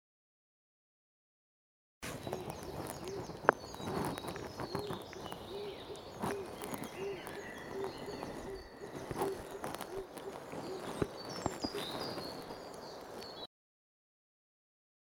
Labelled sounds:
Stock Dove (Columba oenas)
- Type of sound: song
- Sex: male
- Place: Poznań, Poznań, wielkopolskie, Poland
- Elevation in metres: 60
- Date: 2019-04-20 06:30